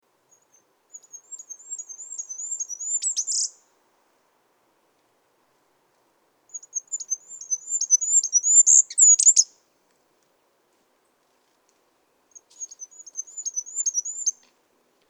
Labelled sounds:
Goldcrest (Regulus regulus)
- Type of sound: song
- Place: Elsenborn, Bütgenbach, Liège, Belgium
- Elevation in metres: 600
- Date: 2015-03-21